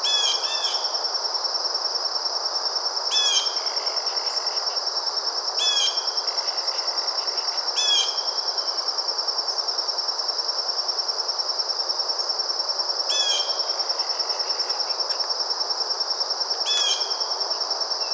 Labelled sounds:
Blue Jay (Cyanocitta cristata)